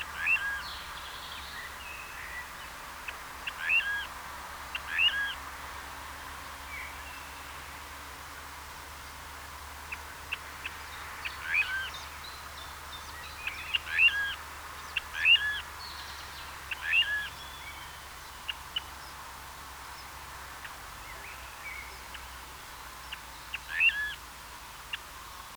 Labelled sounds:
Little Ringed Plover (Charadrius dubius)
- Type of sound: call